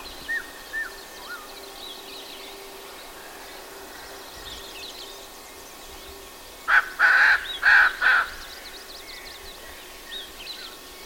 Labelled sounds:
Koklass Pheasant (Pucrasia macrolopha)
- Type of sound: song